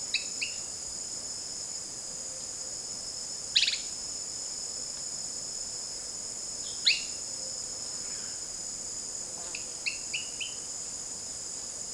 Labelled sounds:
Stripe-necked Tody-Tyrant (Hemitriccus striaticollis)
- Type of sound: song